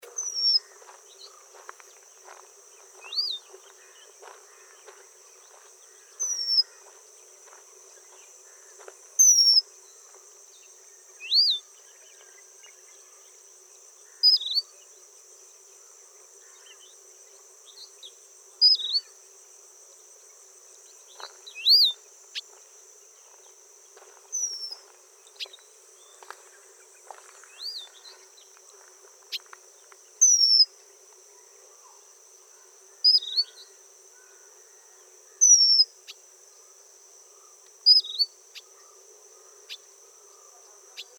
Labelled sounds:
Red Avadavat (Amandava amandava)
- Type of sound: call, song
- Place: Shrigao, Bicholim, North Goa, Goa, India
- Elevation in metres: 6
- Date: 2012-11-15 09:21